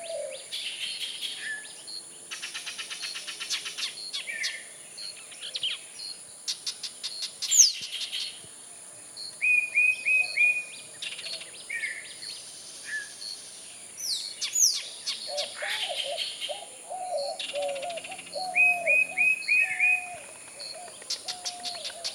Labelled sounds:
Yellow-breasted Chat (Icteria virens)
- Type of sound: song